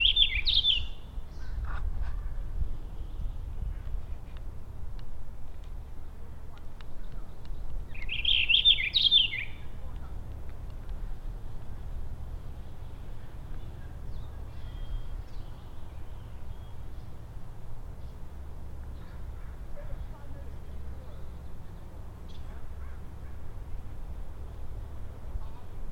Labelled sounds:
Purple Finch (Haemorhous purpureus)
- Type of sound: song
- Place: Vancouver, Greater Vancouver, British Columbia, Canada
- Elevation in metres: 10
- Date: 2020-04-23 02:00